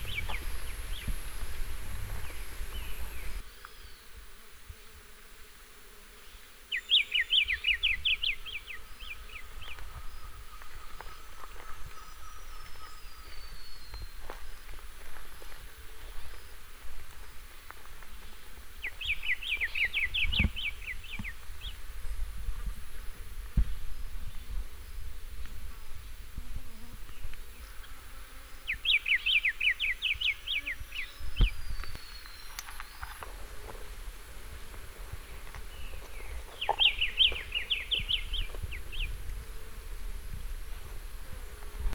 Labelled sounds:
Diademed Tanager (Stephanophorus diadematus)
- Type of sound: song